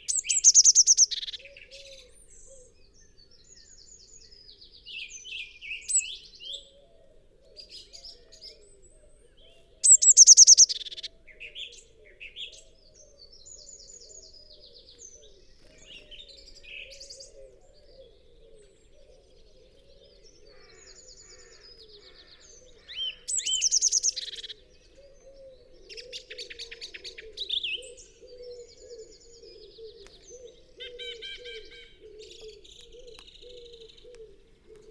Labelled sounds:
Eurasian Blue Tit (Cyanistes caeruleus)
- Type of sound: song